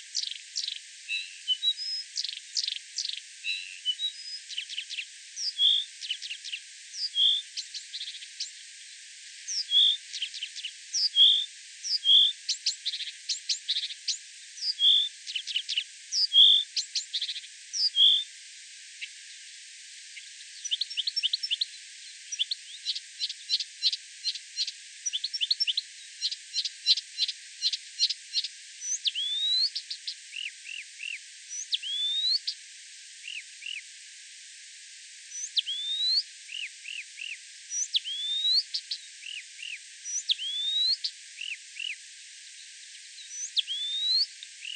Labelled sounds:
Blyth's Reed Warbler (Acrocephalus dumetorum)